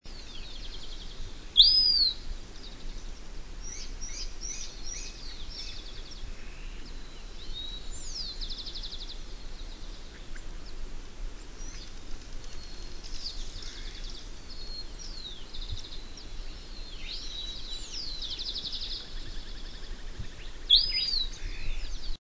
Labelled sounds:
Taczanowski's Tinamou (Nothoprocta taczanowskii)
- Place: Chucho Acha, Peru
- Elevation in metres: 3050
- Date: 2007-05-28